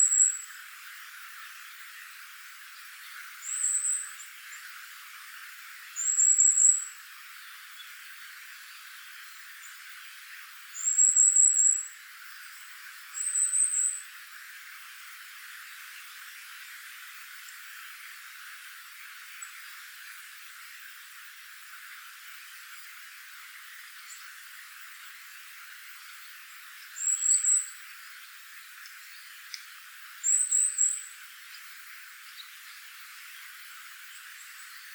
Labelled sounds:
Goldcrest (Regulus regulus)
- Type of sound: call